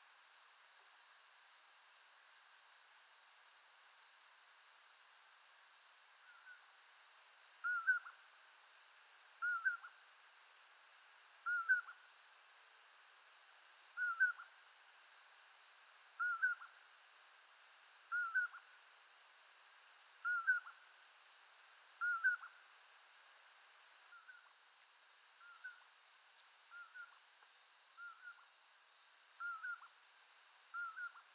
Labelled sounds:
Common Poorwill (Phalaenoptilus nuttallii)
- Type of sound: song